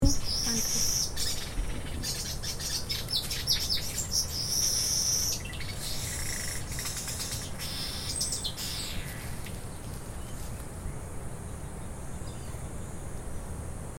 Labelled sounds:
Village Weaver (Ploceus cucullatus)
- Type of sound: song
- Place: Mbam et Djerem National Park, starting point in the bank of the river, Cameroon
- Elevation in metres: 750
- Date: 2019-03-07 11:00
- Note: Same male as XC468042 but four minutes later